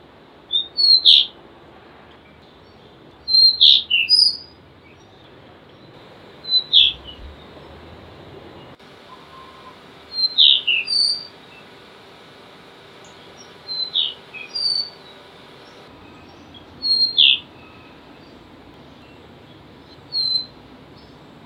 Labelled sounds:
Blue Rock Thrush (Monticola solitarius)
- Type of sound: call
- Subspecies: madoci
- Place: Kinta District (near Ipoh), Negeri Perak, Malaysia
- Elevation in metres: 80
- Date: 2019-04-20 09:30
- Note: The common ‘conversational’ calls the bird makes. They are made infrequently and I culled this from 4 different recordings today. An edited recording here. Their range of vocalisation is under recorded